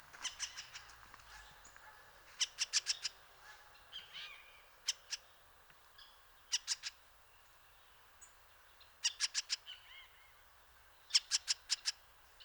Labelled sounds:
Grey-breasted Woodpecker (Melanerpes hypopolius)
- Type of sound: call
- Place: MEX, Oax, oaxaca Jardin Botanico, Mexico
- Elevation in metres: 1600
- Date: 2020-12-27 10:30